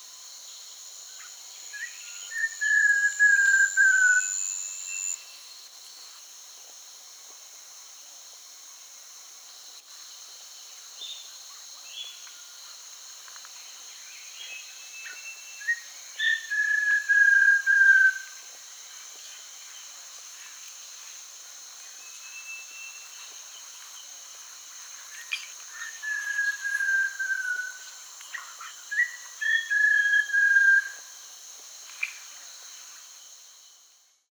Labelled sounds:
Red-tailed Bristlebill (Bleda syndactylus)
- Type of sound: song